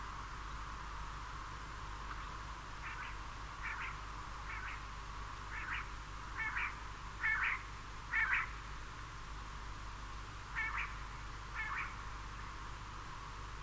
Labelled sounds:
Common Quail (Coturnix coturnix)
- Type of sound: nocturnal flight call
- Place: Arrondissement d'Orléans (near Chécy), Loiret, Centre-Val de Loire, France
- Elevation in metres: 110
- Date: 2022-05-31 01:24